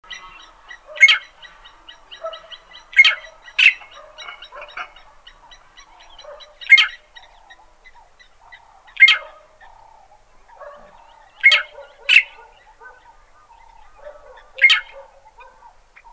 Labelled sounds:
Fork-tailed Drongo (Dicrurus adsimilis)
- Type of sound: call
- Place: Monte Christo, Joe's place, Namibia
- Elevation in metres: 1400
- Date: 2013-11-02 05:33
- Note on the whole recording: Two birds in a bush, at dusk